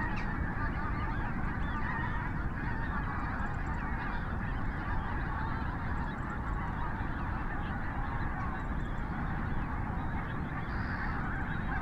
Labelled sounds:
Pink-footed Goose (Anser brachyrhynchus)